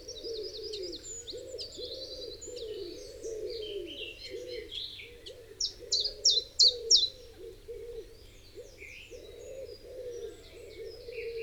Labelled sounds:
Common Chiffchaff (Phylloscopus collybita)
- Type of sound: song